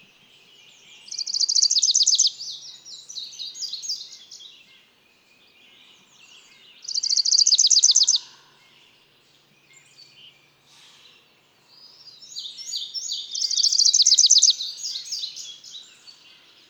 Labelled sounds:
Cerulean Warbler (Setophaga cerulea)